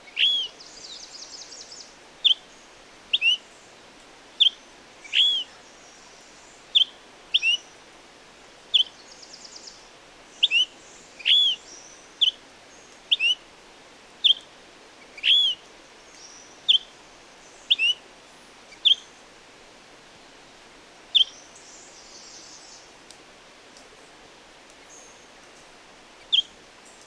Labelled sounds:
Pine Flycatcher (Empidonax affinis)
- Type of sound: song
- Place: San Jose del Pacifico, Oaxaca, Mexico
- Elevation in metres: 2600
- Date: 2015-03-29 08:20
- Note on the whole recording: natural vocalization; daytime song from a bird perched partway up a large pine tree in selectively logged pine forest with a fairly dense understory